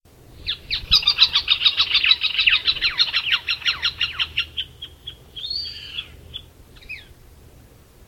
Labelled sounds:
Suiriri Flycatcher (Suiriri suiriri)
- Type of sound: song
- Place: Alto Araguaia, Mato Grosso, Brazil
- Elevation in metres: 650
- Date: 2013-08-19 10:30